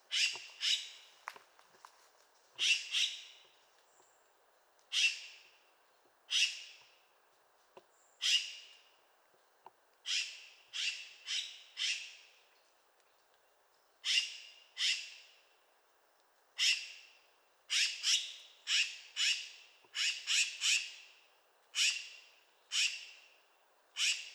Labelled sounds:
Unicolored Jay (Aphelocoma unicolor)
- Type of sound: alarm call